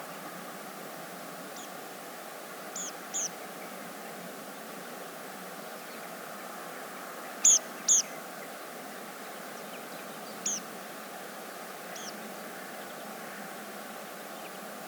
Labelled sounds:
Tree Pipit (Anthus trivialis)
- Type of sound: flight call
- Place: Zwevegem, West-Vlaanderen, Vlaanderen, Belgium
- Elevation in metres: 60
- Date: 2017-04-09 10:00